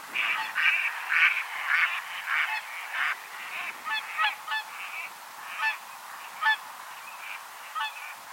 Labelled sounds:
Mallard (Anas platyrhynchos)
- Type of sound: flight call
- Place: Saltfjärden, Kirkkonummi, Uusimaa, Finland
- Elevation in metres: 0
- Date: 2016-03-28 16:34